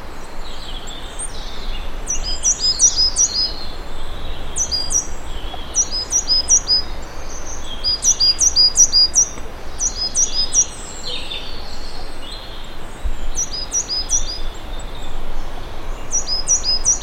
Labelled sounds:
Coal Tit (Periparus ater)